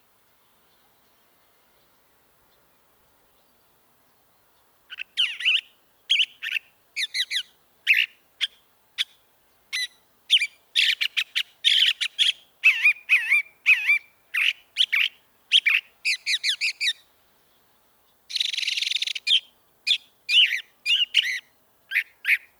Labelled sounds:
California Thrasher (Toxostoma redivivum)
- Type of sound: song